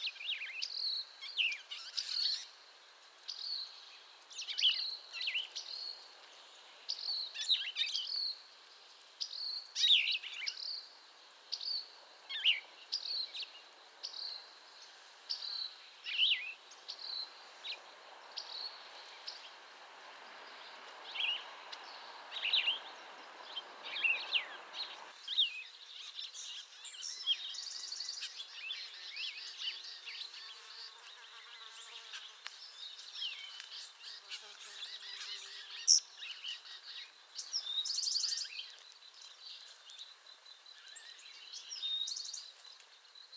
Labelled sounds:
Plumbeous Vireo (Vireo plumbeus)
- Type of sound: song